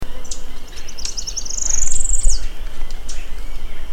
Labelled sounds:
Tropical Parula (Setophaga pitiayumi)
- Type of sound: song
- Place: Reserva Ecológica de Guapi Açu (REGUA), RJ, Brazil
- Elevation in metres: 30
- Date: 2014-08-12 11:12
- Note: One song strophe from bird about 10m from mic in midstory of secondary growth forest